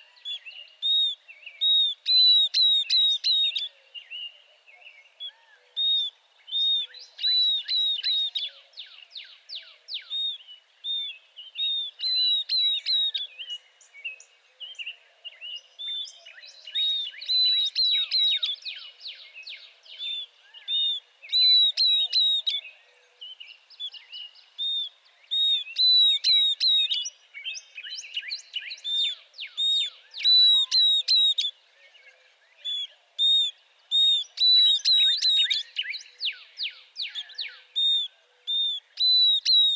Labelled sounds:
Northern Beardless Tyrannulet (Camptostoma imberbe)
- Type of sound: dawn song